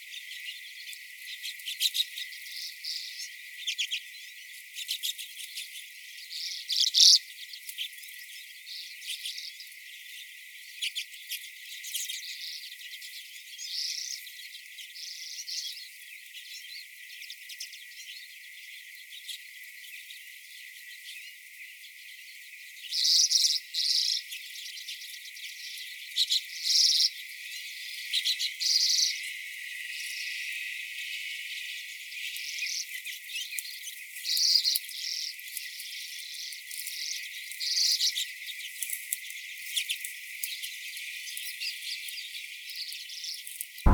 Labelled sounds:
Arctic Redpoll (Acanthis hornemanni)